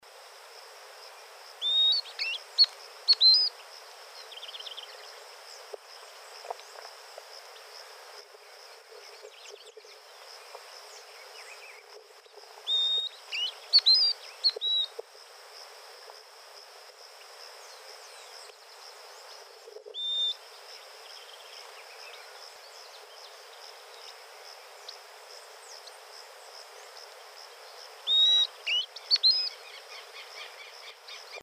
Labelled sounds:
Southern Beardless Tyrannulet (Camptostoma obsoletum)
- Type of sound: call
- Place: Parauapebas, Para, Brazil
- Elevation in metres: 650
- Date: 2012-03-03 09:00